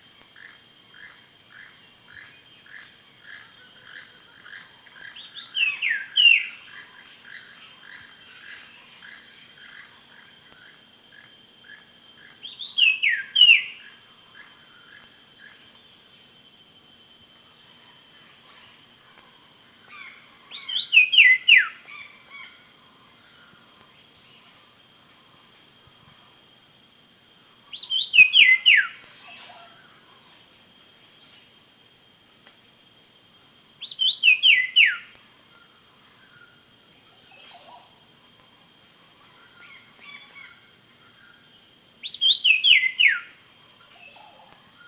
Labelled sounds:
Sumichrast's Wren (Hylorchilus sumichrasti)
- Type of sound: song